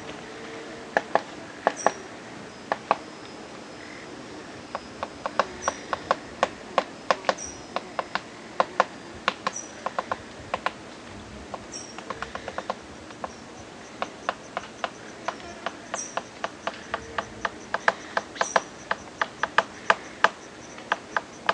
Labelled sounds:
Little Woodpecker (Veniliornis passerinus)
- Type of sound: drumming